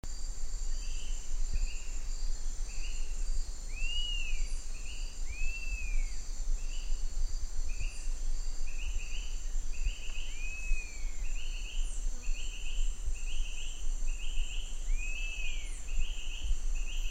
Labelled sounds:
Todd's Sirystes (Sirystes subcanescens)
- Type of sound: call
- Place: Manaus, Amazonas, Brazil
- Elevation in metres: 120
- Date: 2011-01-23 10:00